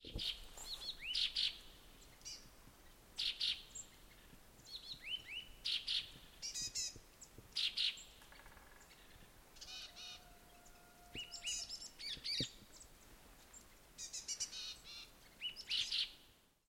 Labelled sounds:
Sultan Tit (Melanochlora sultanea)
- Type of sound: call
- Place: Sanming Shi, Fujian Sheng, China
- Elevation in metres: 700
- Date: 2017-12-23 07:00